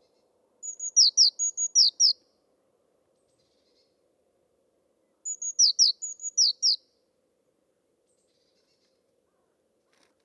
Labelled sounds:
Eurasian Blue Tit (Cyanistes caeruleus)
- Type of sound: song